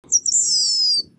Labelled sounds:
Yellowish Pipit (Anthus lutescens)
- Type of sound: song
- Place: 10 km S Pocone on Transpantaneira, Mato Grosso, Brazil
- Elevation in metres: 120
- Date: 2017-10-15 13:31